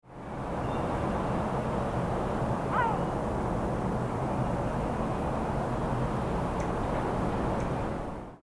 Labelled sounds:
European Herring Gull (Larus argentatus)
- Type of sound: nocturnal flight call
- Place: Helsinki, Helsinki, Uusimaa, Finland
- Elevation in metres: 40
- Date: 2020-03-12 04:29